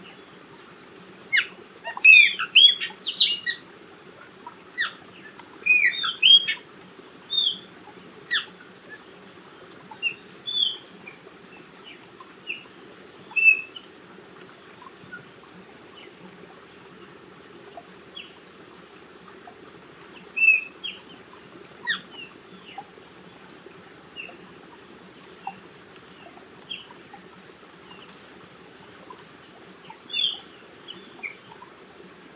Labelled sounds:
Chopi Blackbird (Gnorimopsar chopi)
- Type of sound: song